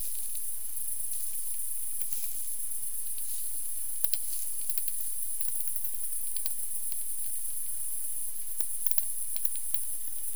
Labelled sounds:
Brown Long-eared Bat (Plecotus auritus)
- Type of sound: social call
- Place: Arrondissement Sint-Niklaas (near Stekene), East Flanders, Flanders, Belgium
- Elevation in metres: 20
- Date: 2023-07-16 23:15